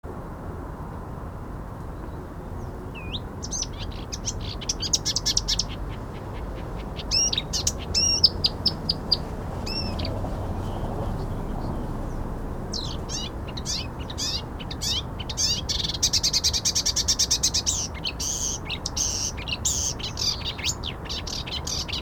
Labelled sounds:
Marsh Warbler (Acrocephalus palustris)
- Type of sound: song
- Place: Cheboksary, gorod Cheboksary, Республика Чувашская - Чувашия, Russian Federation
- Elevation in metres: 190
- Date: 2018-06-02 07:00